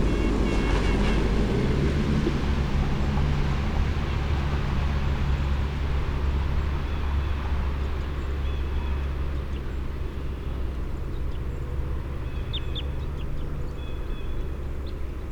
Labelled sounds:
Red Crossbill (Loxia curvirostra)
- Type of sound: call